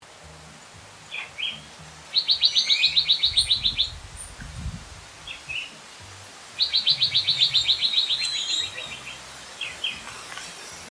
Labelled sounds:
Cozumel Vireo (Vireo bairdi)
- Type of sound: song
- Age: adult
- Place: El Cedral, Cozumel, Quintana Roo, Mexico
- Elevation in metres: 10
- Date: 2023-03-20 08:00
- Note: About 10m in dry scrub forest